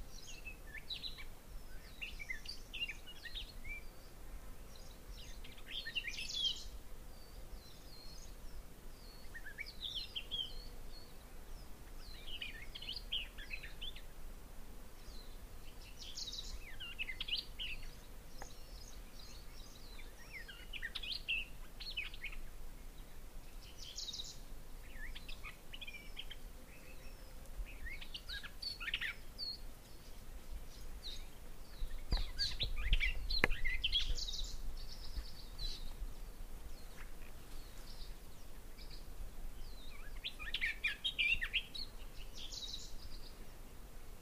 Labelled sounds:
Arabian Warbler (Curruca leucomelaena)
- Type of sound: song